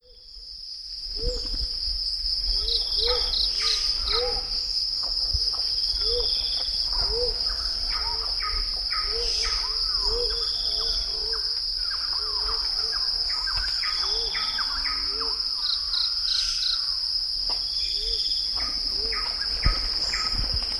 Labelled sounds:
Sumba Green Pigeon (Treron teysmannii)
- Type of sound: call, flight call, song
- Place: Sumba - forest patch km 51, Indonesia
- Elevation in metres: 650
- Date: 2016-04-22 15:00